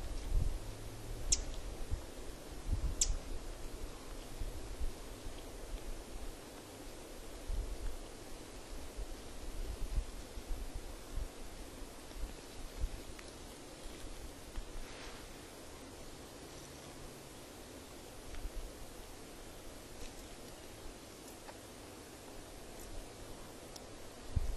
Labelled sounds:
Pacific Wren (Troglodytes pacificus)
- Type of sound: call